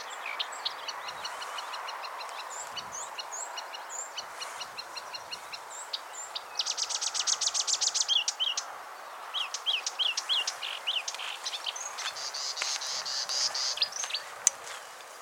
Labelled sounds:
Marsh Warbler (Acrocephalus palustris)
- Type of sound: song